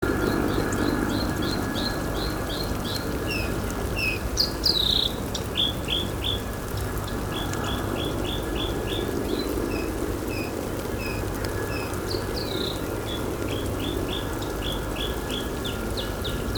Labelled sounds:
Bluethroat (Luscinia svecica)
- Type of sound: song
- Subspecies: svecica
- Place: Zapolyarnyy rayon, Nenetskiy, Russian Federation
- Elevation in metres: 0
- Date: 2017-06-22 23:00